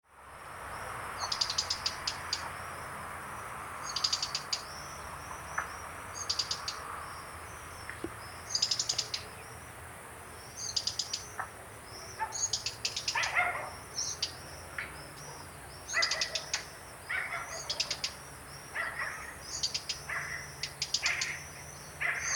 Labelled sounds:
Black Redstart (Phoenicurus ochruros)
- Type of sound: alarm call
- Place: Mława, mławski, mazowieckie, Poland
- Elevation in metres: 140
- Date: 2012-07-09 21:00